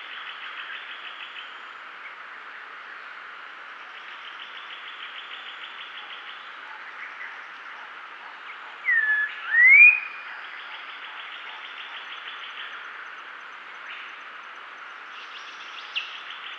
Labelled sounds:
Tanzanian Illadopsis (Illadopsis distans)
- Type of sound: song